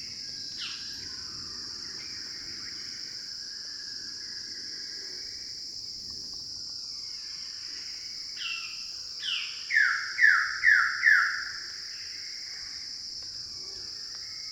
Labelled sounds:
Wilson's Bird-of-paradise (Diphyllodes respublica)
- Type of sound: song